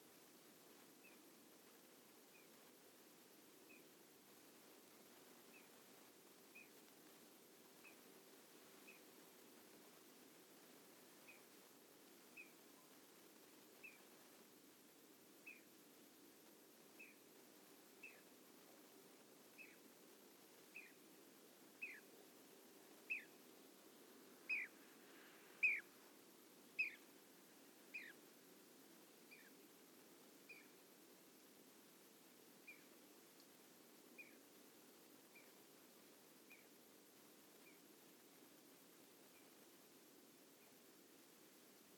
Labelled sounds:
Eurasian Dotterel (Charadrius morinellus)
- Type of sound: nocturnal flight call
- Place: Sandwich Bay, Kent, England, United Kingdom
- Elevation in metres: 0
- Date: 2019-08-27 23:45
- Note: Migrant flying through at night